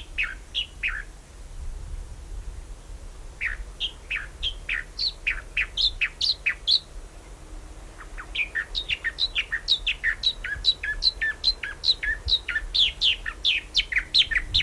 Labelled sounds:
Bahama Mockingbird (Mimus gundlachii)
- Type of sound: song